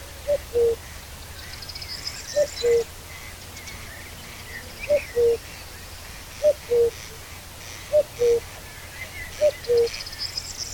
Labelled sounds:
Common Cuckoo (Cuculus canorus)
- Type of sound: song